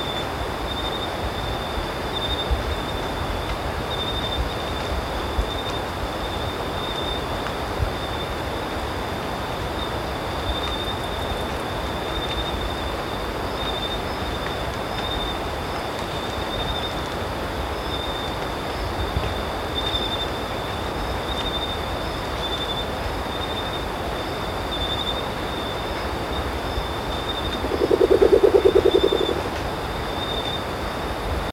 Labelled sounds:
Band-bellied Owl (Pulsatrix melanota)
- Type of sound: song